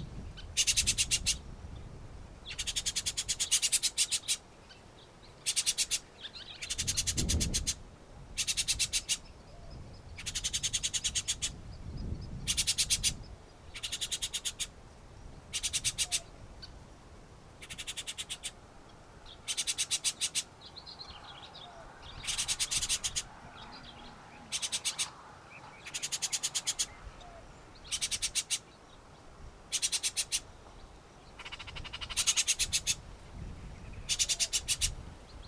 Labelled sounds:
Bullock's Oriole (Icterus bullockii)
- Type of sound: begging call